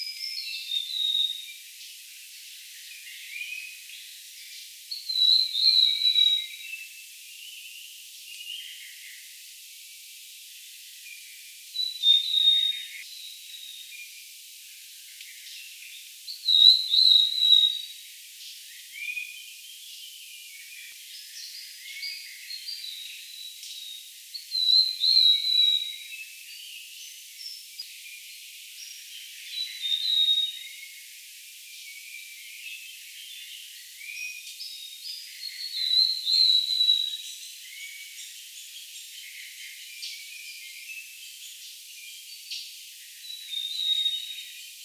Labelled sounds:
Swynnerton's Robin (Swynnertonia swynnertoni)
- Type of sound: song
- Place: Suni camp, Chita Forest, southern Udzungwa Scarp, Tanzania
- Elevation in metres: 1502
- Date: 2019-07-12 06:42
- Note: Volume increase using Audacity. Also, have cut away species